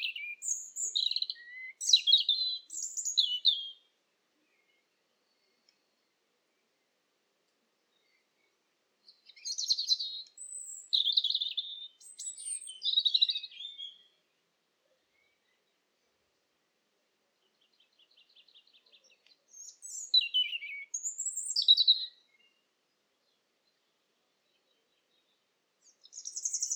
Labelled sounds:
European Robin (Erithacus rubecula)
- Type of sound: song